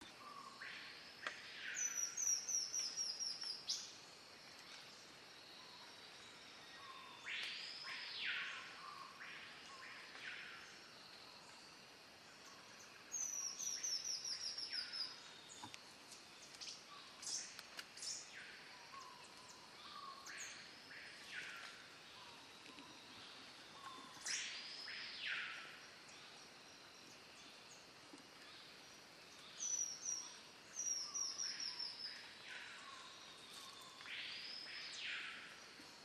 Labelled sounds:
White-eyed Stipplethroat (Epinecrophylla leucophthalma)
- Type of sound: call, song
- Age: adult
- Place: Trilha de águas claras - Serra dos Carajás, Pará, Brazil
- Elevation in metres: 400
- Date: 2023-09-09 7:28
- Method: in the hand